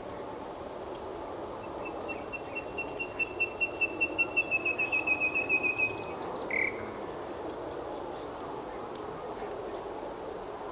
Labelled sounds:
Common Nightingale (Luscinia megarhynchos)
- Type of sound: song